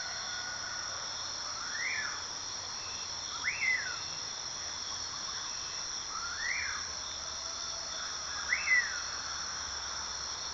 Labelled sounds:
Pauraque (Nyctidromus albicollis)
- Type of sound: song